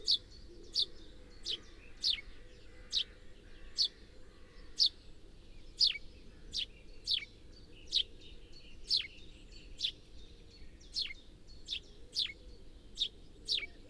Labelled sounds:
Eurasian Tree Sparrow (Passer montanus)
- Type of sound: call
- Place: Ryedale District (near Helperthorpe), North Yorkshire, England, United Kingdom
- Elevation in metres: 80
- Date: 2017-06-23 06:31